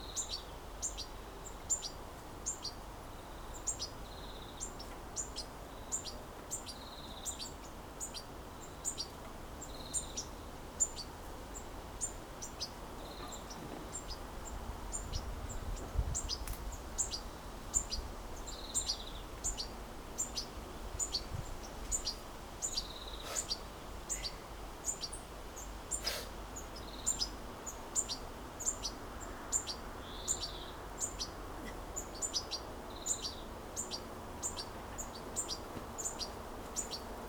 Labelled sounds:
European Goldfinch (Carduelis carduelis)